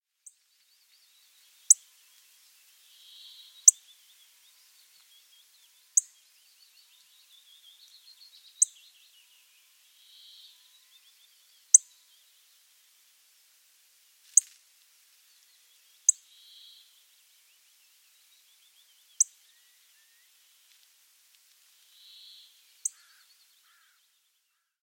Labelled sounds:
Little Bunting (Emberiza pusilla)
- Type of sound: call
- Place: Kolari, Tunturi Lapland, Lapland, Finland
- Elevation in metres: 180
- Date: 2017-06-18 06:00